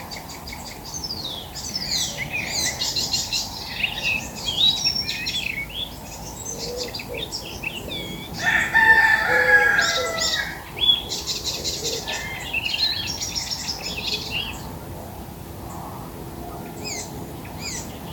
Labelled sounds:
Icterine Warbler (Hippolais icterina)
- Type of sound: song